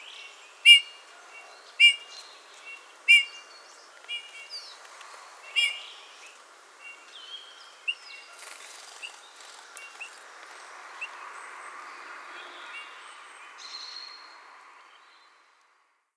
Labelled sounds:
Eurasian Bullfinch (Pyrrhula pyrrhula)
- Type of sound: alarm call, call, flight call
- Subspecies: pyrrhula
- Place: Włodawa (near Wlodawa), włodawski, lubelskie, Poland
- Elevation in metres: 170
- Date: 2019-03-20 09:00